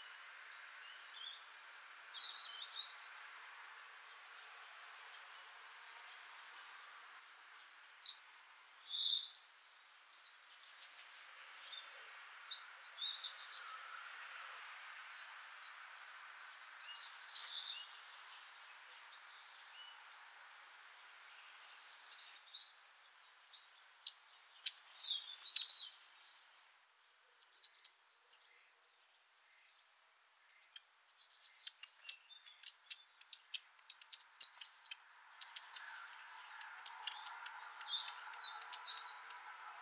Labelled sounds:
Grey Wagtail (Motacilla cinerea)